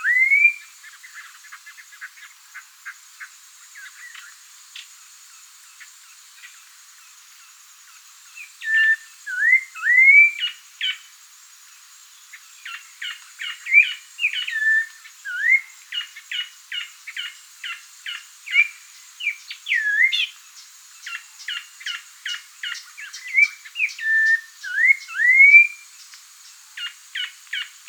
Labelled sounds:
Tanzanian Illadopsis (Illadopsis distans)